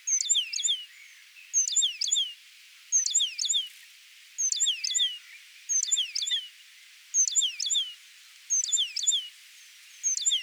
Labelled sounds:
Eurasian Penduline Tit (Remiz pendulinus)
- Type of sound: song